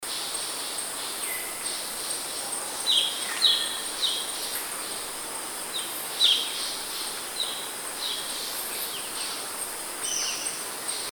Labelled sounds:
Solomons White-eye (Zosterops kulambangrae)
- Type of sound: call
- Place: near Hambere, Kolombangara, New Georgia Group, Western Province, Solomon Islands
- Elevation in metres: 10
- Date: 2015-09-08 08:06